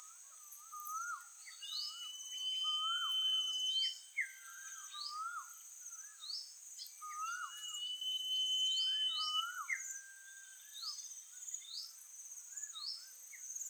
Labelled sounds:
Common Iora (Aegithina tiphia)
- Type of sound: song
- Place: Lam Toiting (near Bangkok), Nong Chok, Bangkok, Thailand
- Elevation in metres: 0
- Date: 2024-01-01 16:40